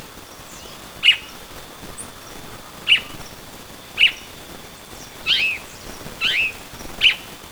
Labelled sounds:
Variable Oriole (Icterus pyrrhopterus)
- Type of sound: call, song
- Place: Aquidauana, MS. Road to Barra Mansa, Brazil
- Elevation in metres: 120
- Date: 2023-11-25 06:30